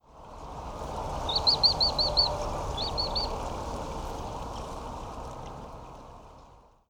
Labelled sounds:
Little Stint (Calidris minuta)
- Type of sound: song
- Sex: male
- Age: adult
- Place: Cassano All’Ionio, Province of Cosenza, Calabria, Italy
- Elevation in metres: 0
- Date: 2022-05-20 19:04
- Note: Individuals migrating to a stopover site